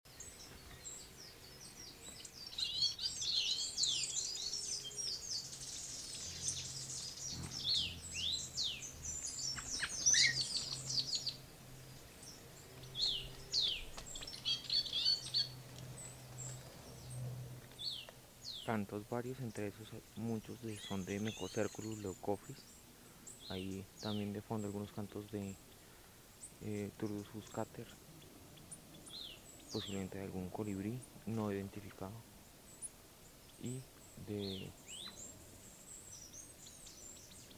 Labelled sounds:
White-throated Tyrannulet (Mecocerculus leucophrys)